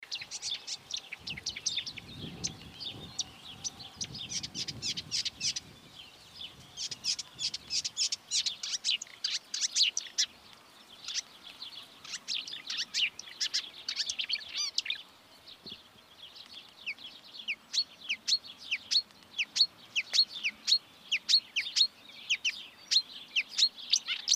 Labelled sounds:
Marsh Warbler (Acrocephalus palustris)
- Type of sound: song
- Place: Meinerswijk, Arnhem, Netherlands
- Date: 2010-05-29 10:35
- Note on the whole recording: song with imitations